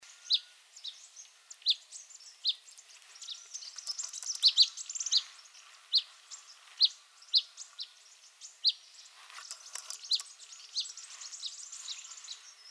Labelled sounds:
Whistler's Warbler (Phylloscopus whistleri)
- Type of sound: call
- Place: Phadamchen, East Sikkim, Sikkim, India
- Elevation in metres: 2200
- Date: 2019-04-20 08:00